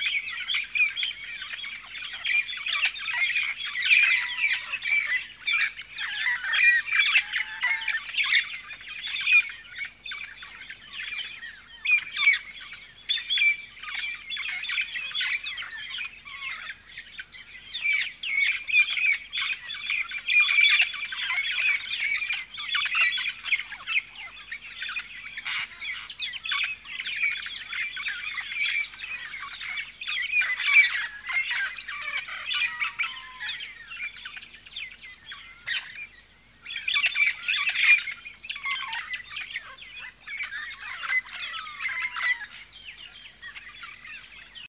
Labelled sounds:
Red-lored Amazon (Amazona autumnalis)
- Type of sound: call